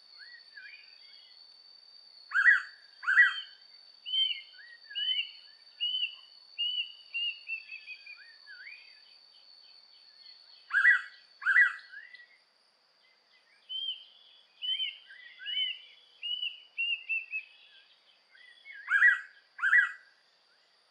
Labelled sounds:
Blue-winged Pitta (Pitta moluccensis)
- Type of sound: song